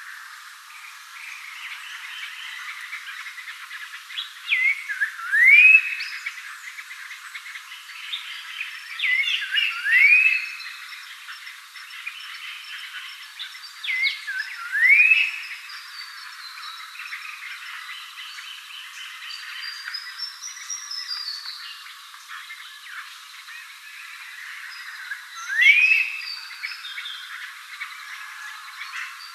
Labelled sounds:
Tanzanian Illadopsis (Illadopsis distans)
- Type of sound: song